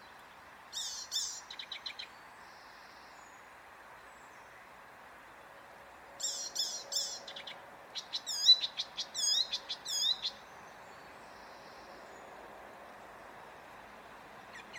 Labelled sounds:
Icterine Warbler (Hippolais icterina)
- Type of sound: song